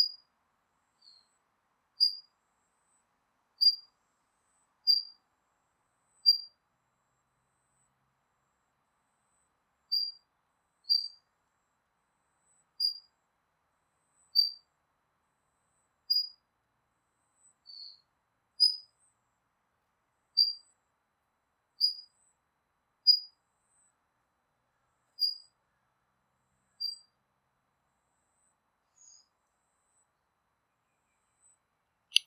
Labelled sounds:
Sakhalin Leaf Warbler (Phylloscopus borealoides)